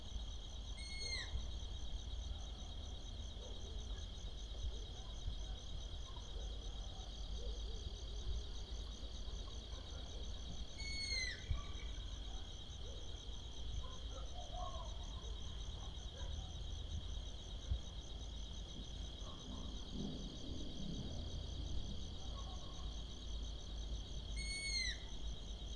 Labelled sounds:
Striped Owl (Asio clamator)
- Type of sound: song
- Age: adult
- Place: Colón, Departamento Colón, Entre Ríos, Argentina
- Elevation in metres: 10
- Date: 2020-12-07 21:00